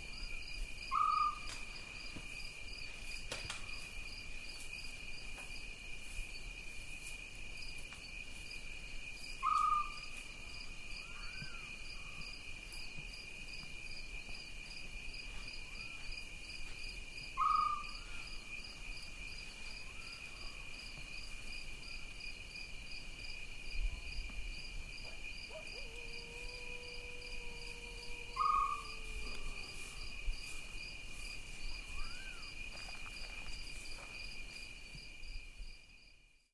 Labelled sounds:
Arabian Scops Owl (Otus pamelae)
- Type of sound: call